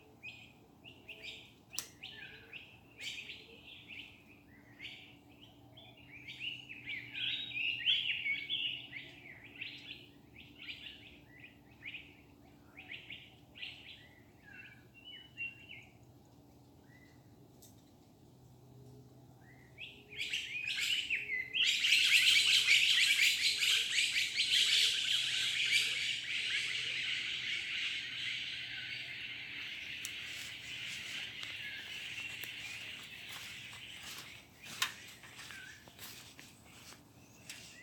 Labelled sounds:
Blue-faced Honeyeater (Entomyzon cyanotis)
- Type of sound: call, flight call
- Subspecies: albipennis
- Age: adult
- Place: Tiwi, City of Darwin, Northern Territory, Australia
- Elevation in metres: 10
- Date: 2023-03-23 07:54
- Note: squabbling calls of flying flock